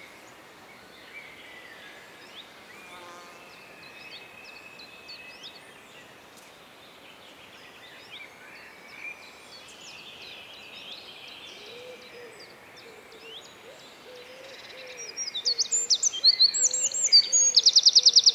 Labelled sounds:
Eurasian Wren (Troglodytes troglodytes)
- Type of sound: song